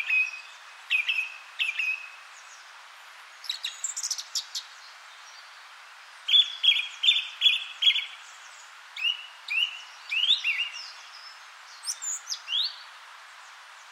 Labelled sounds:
Song Thrush (Turdus philomelos)
- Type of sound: song